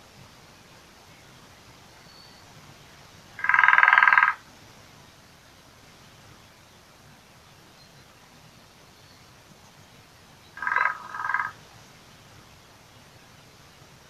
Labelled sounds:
Lesser Spotted Woodpecker (Dryobates minor)